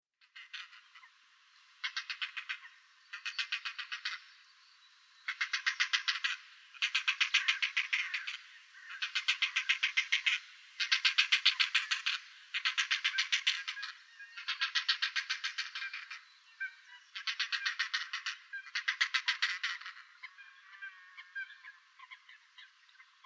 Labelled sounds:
Grey Heron (Ardea cinerea)
- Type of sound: call, call juvenile
- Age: juvenile
- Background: Zwarte Kraai)
- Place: De Biesbosch, Noord-Brabant, Netherlands
- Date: 2007-05-19 08:00
- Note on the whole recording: Two young birds